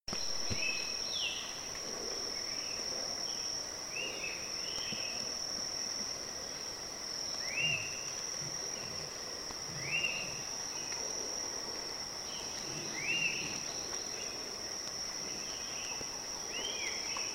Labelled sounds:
Narrow-tailed Starling (Poeoptera lugubris)
- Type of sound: call
- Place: Buhoma, Bwindi Impenetrable Forest, Uganda
- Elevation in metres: 1500
- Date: 2018-05-22 16:00
- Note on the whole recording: Tentative identification, we did not see the bird calling but they were in the area and my guide Alfred Twinomujini who identified it is the local expert and one of the best field men I have been birding with, his knowledge of vocalizations is remarkable. Macaulay Library has recordings that are quite similar but please feel free to check